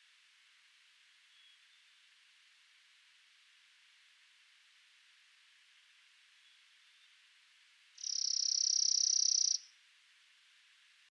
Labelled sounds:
Chipping Sparrow (Spizella passerina)
- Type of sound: song